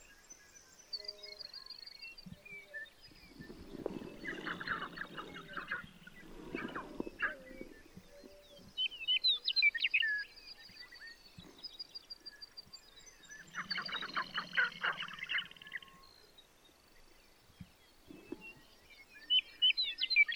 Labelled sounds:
Sharp-tailed Grouse (Tympanuchus phasianellus)
- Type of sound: lek display